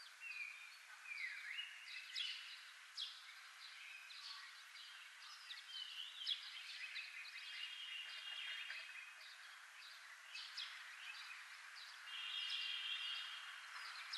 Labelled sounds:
Eurasian Tree Sparrow (Passer montanus)